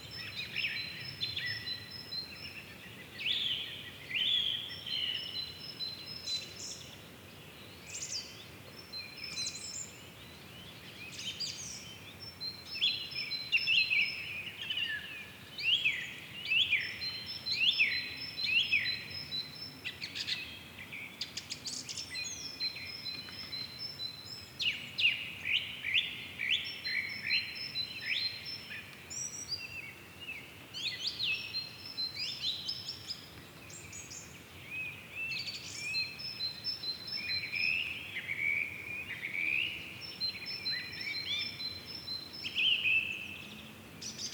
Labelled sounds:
Song Thrush (Turdus philomelos)
- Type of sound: song